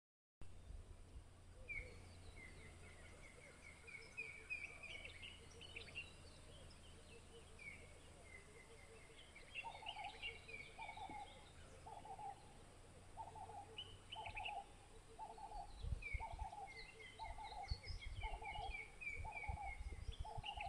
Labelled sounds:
Blue-breasted Kingfisher (Halcyon malimbica)
- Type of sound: song
- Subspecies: forbesi
- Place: Farinta, Préfecture de Mamou, Mamou, Guinea
- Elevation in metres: 220
- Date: 2023-02-23 08:30